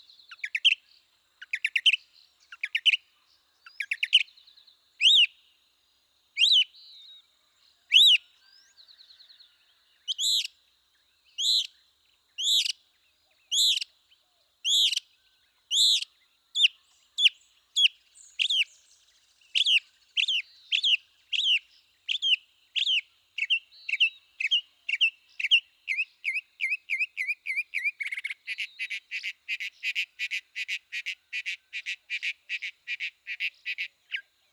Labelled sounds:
Northern Mockingbird (Mimus polyglottos)